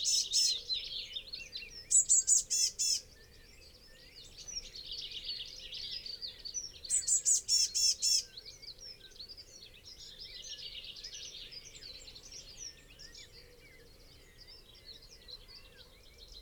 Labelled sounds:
Eurasian Blue Tit (Cyanistes caeruleus)
- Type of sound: call